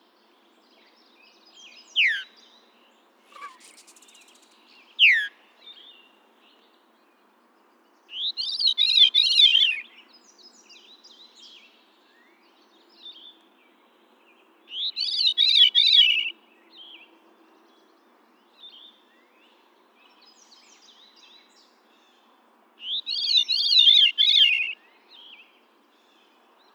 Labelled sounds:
Veery (Catharus fuscescens)